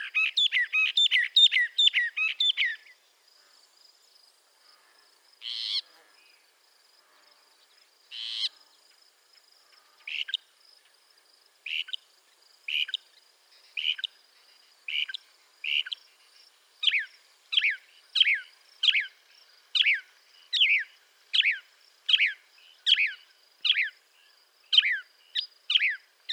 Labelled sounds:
Northern Mockingbird (Mimus polyglottos)
- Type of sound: song